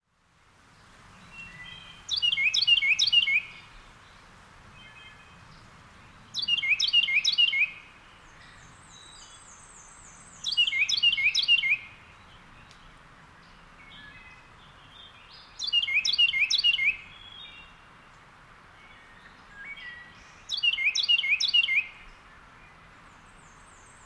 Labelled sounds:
Carolina Wren (Thryothorus ludovicianus)
- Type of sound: song
- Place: Sewanee, Franklin County, Tennessee, United States
- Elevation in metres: 580
- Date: 2007-04-23 18:49